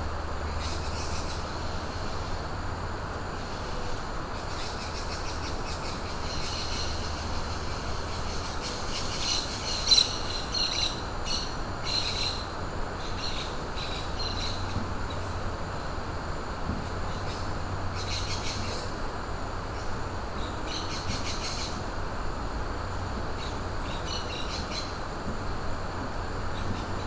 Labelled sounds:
Cobalt-winged Parakeet (Brotogeris cyanoptera)